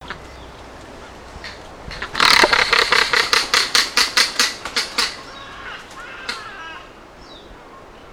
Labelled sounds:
Crested Guineafowl (Guttera pucherani)
- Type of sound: alarm call
- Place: St Lucia, South Africa
- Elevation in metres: 20
- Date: 2014-04-14 07:30
- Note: Calls of birds after being flushed